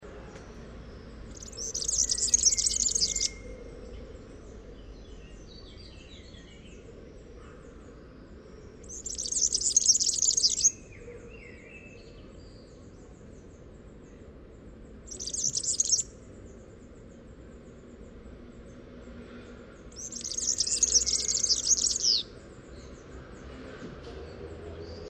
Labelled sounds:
European Serin (Serinus serinus)
- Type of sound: song
- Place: Genova, Città Metropolitana di Genova, Liguria, Italy
- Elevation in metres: 40
- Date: 2023-05-23 20:30